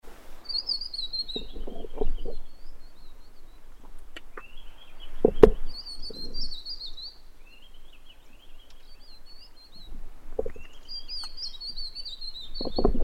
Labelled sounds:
Verditer Flycatcher (Eumyias thalassinus)
- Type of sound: duet, song
- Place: Wawu Shan (summit), Sichuan, China
- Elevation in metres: 2700
- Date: 2022-07-01 14:30